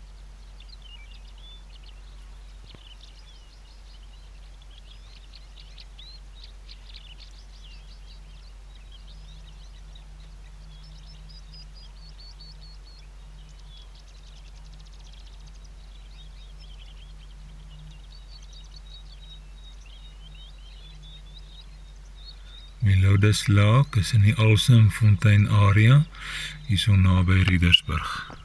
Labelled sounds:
Melodious Lark (Mirafra cheniana)
- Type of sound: song